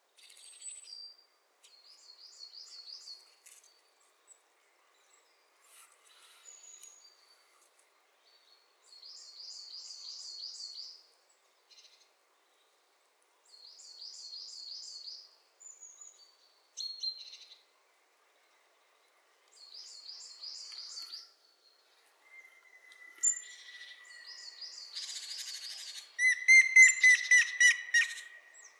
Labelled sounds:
Grey-headed Woodpecker (Picus canus)
- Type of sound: song